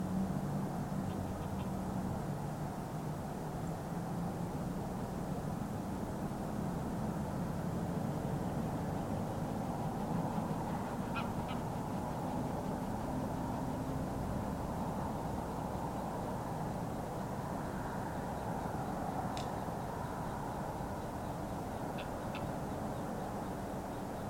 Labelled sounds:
Greylag Goose (Anser anser)
- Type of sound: nocturnal flight call
- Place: Mouroux, Seine-et-Marne, Île-de-France, France
- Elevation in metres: 140
- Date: 2021-11-04 04:30
- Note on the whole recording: Only a few calls with wing beats